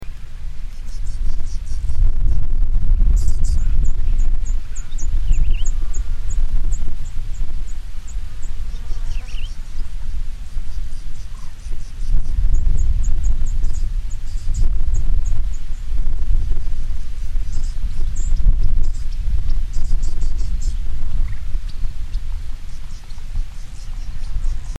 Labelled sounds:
Yellow-crowned Bishop (Euplectes afer)
- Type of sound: call
- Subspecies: taha
- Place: Nylsvley Nature Reserve, South Africa
- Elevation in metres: 1110
- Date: 2009-12-21 11:12